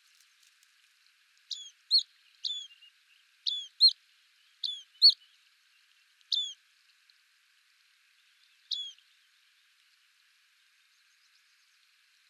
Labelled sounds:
American Dusky Flycatcher (Empidonax oberholseri)
- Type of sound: call